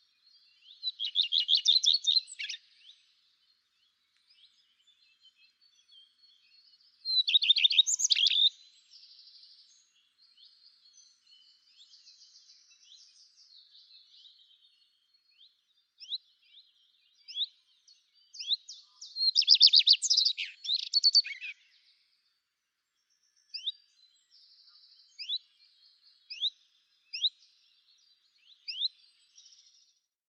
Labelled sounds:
Common Redstart (Phoenicurus phoenicurus)
- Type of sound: song